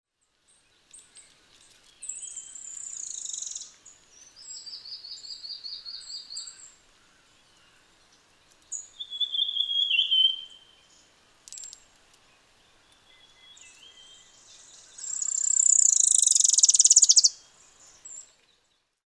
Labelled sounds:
Buff-barred Warbler (Phylloscopus pulcher)
- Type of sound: call
- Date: 2019-04-20 5:56